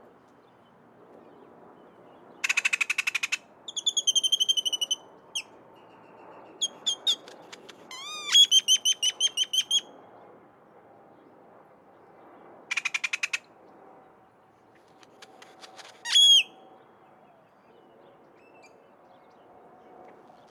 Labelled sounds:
Great-tailed Grackle (Quiscalus mexicanus)